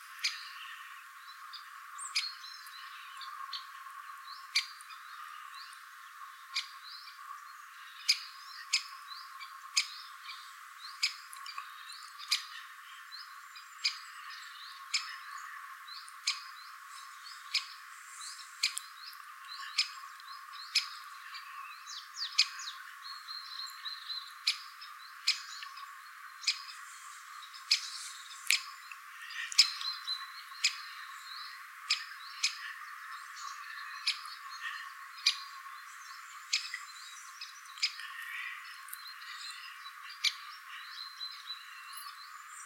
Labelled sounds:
Great Spotted Woodpecker (Dendrocopos major)
- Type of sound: alarm call
- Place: Bobingen / Schwettinger -in Bayern, Germany
- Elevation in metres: 516
- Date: 2018-09-28